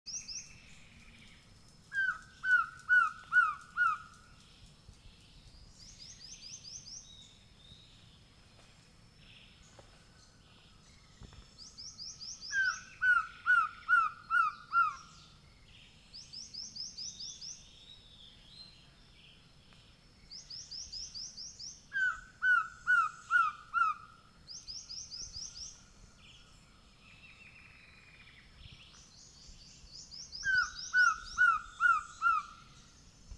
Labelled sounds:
Black-throated Trogon (Trogon rufus)
- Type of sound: song
- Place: Poço Preto trail, Iguaçu NP, Parana state, Brazil
- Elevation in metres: 220
- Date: 2020-09-10 08:15